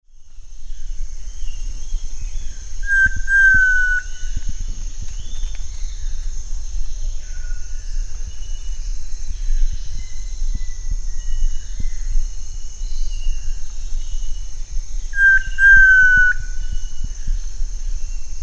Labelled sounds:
Ochre-striped Antpitta (Grallaria dignissima)
- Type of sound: song
- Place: ACTS, Loreto, Peru
- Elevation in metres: 100
- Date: 2008-12-28 6:10